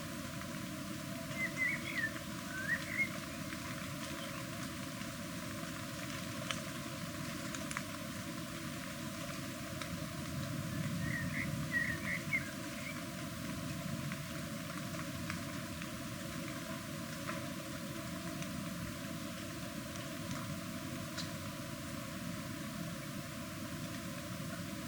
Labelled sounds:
Common Blackbird (Turdus merula)